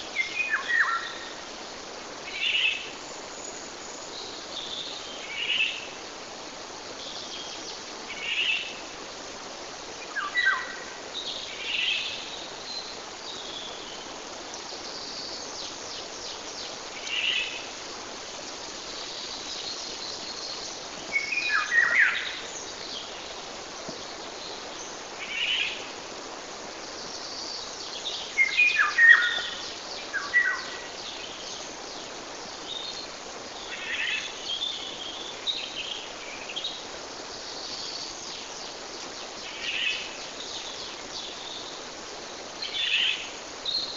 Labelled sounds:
Eurasian Golden Oriole (Oriolus oriolus)